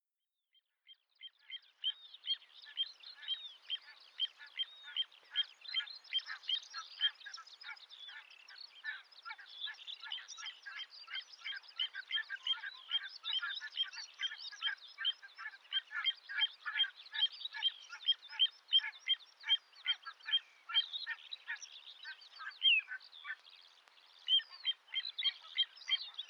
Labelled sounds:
Little Ringed Plover (Charadrius dubius)
- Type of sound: song
- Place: Het Zeepe, Burgh-Haamstede, Schouwen-Duiveland, Zeeland, Netherlands
- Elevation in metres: 10
- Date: 2021-06-06 06:20